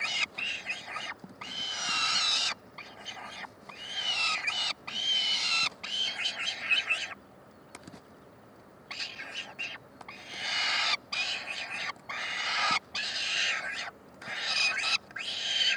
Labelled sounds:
Peregrine Falcon (Falco peregrinus)
- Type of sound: begging call